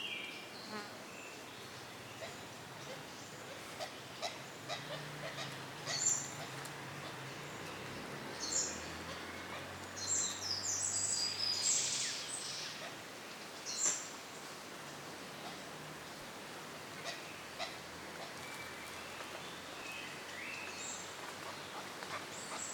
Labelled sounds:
Island Bronze-naped Pigeon (Columba malherbii)
- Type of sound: call
- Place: Mionga, Sao Tome
- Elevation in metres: 130
- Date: 2016-08-07 11:20
- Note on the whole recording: Small (contact ?) calls while feeding in a big fruiting tree. At least 10 birds present